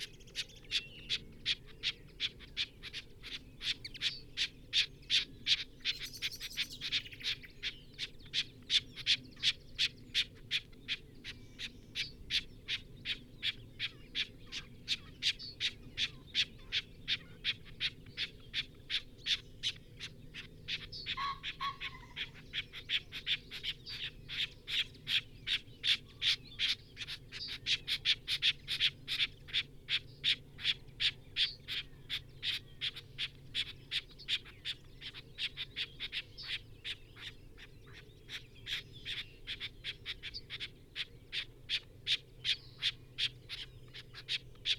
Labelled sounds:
Red-legged Partridge (Alectoris rufa)
- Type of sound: call